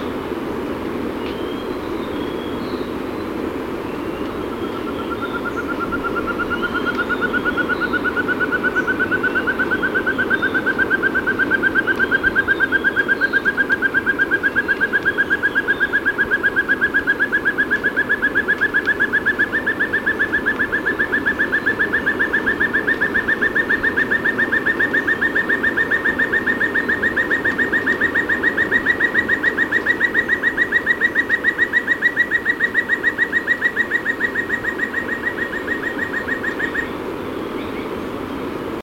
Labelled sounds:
Barred Antthrush (Chamaeza mollissima)
- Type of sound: song